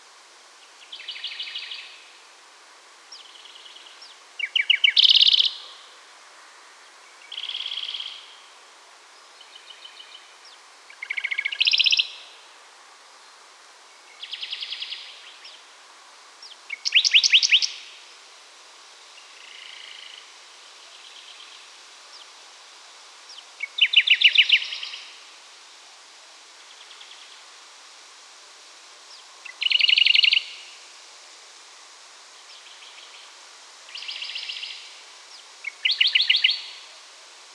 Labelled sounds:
Radde's Warbler (Phylloscopus schwarzi)
- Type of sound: song